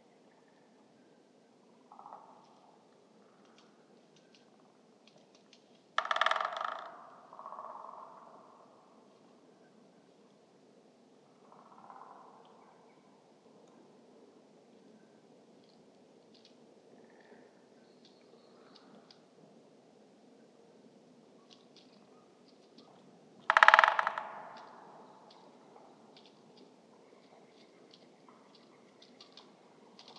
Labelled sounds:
Great Spotted Woodpecker (Dendrocopos major)
- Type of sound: drumming